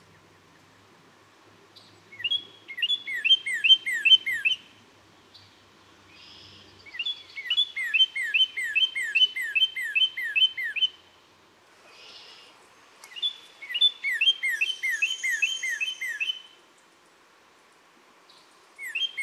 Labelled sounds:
Northern Cardinal (Cardinalis cardinalis)